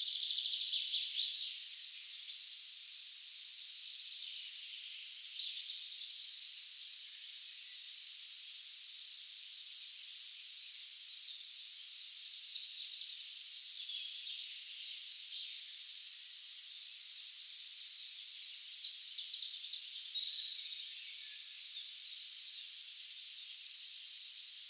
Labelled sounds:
Goldcrest (Regulus regulus)
- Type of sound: song